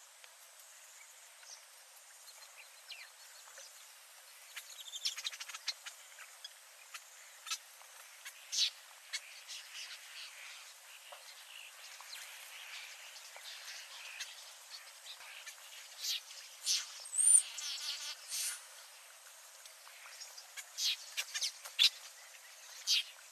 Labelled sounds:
Black-headed Weaver (Ploceus melanocephalus)